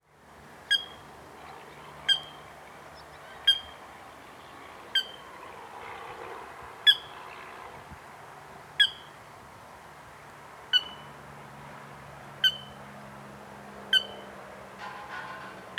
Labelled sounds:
Sora (Porzana carolina)
- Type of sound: call
- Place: Logan River Wetlands (near Logan), Cache County, Utah, United States
- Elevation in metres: 1300
- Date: 2023-09-06 10:30
- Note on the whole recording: Recorded with the Merlin App